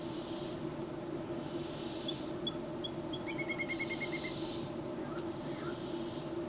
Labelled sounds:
Little Grebe (Tachybaptus ruficollis)
- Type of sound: flight call, nocturnal flight call
- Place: Coudray, Mayenne, Pays de la Loire, France
- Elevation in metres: 70
- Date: 2021-06-28 00:30